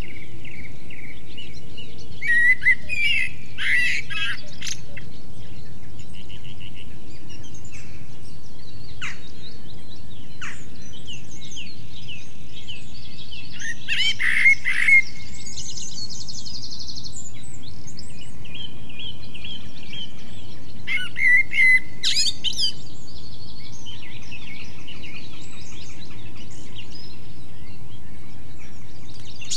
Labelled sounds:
Common Blackbird (Turdus merula)
- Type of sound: song